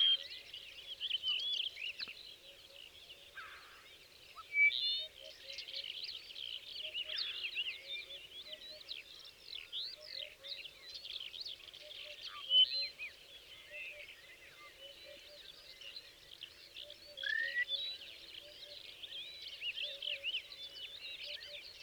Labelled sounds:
Dupont's Lark (Chersophilus duponti)
- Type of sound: call